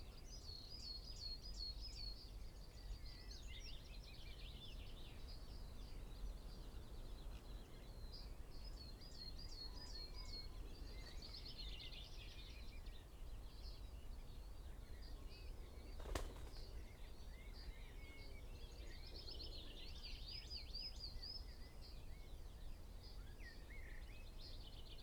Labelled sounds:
Willow Warbler (Phylloscopus trochilus)
- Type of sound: song